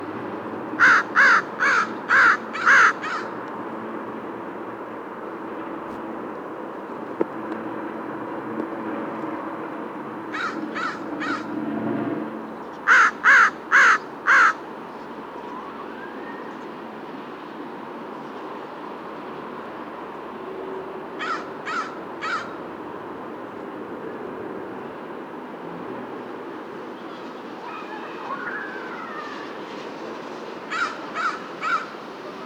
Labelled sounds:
Northwestern Crow (Corvus caurinus)
- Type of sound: call
- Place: Prince George College Heights Secondary School, Canada
- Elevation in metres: 600
- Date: 2022-01-23 13:30
- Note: Two birds were calling back and forth. With traffic noise in the background as a highway was nearby